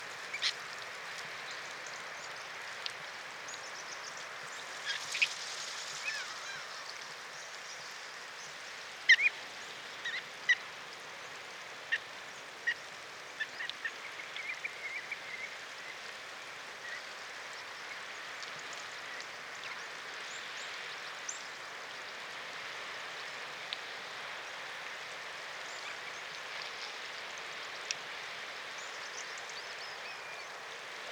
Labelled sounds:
Bar-tailed Godwit (Limosa lapponica)
- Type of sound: alarm call, flight call
- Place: Île-de-Sein, Finistère, Bretagne, France
- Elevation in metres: 0
- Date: 2019-10-12 09:00